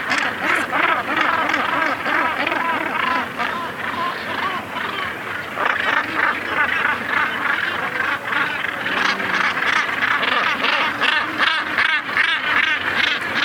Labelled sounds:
Northern Gannet (Morus bassanus)
- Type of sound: call